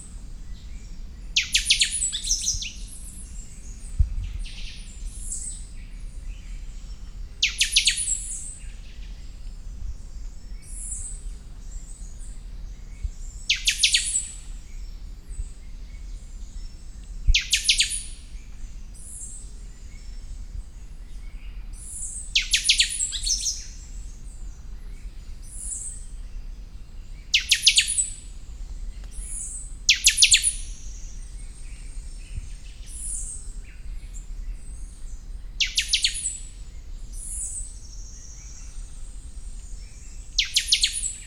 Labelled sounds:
Buffy-fronted Seedeater (Sporophila frontalis)
- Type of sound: song